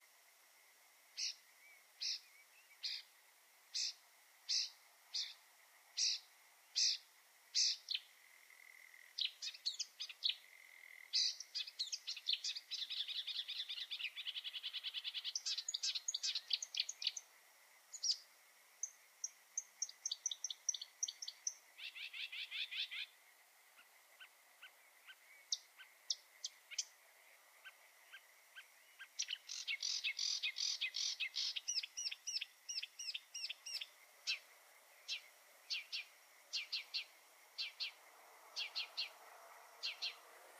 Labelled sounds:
Marsh Warbler (Acrocephalus palustris)
- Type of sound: song
- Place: Ostholstein (near Ahrensbök), Schleswig-Holstein, Germany
- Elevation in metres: 30
- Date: 2015-06-01 22:20
- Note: High pass and noise filter used Habitat: fieldpath close to greenlands in background: treefrogs singing